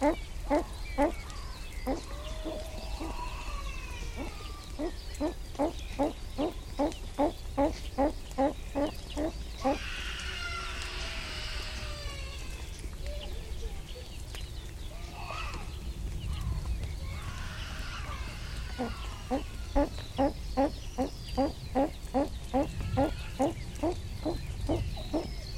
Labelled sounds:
Common Pheasant (Phasianus colchicus)
- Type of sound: call